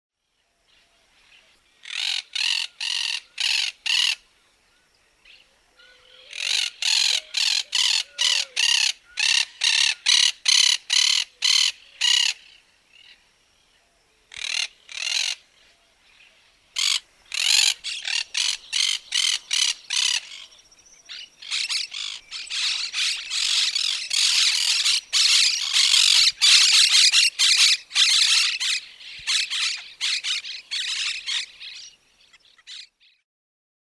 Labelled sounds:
Monk Parakeet (Myiopsitta monachus)
- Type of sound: call
- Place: Estancia El Potrero, Gualeguaychu, Entre Rios, Argentina
- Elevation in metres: 55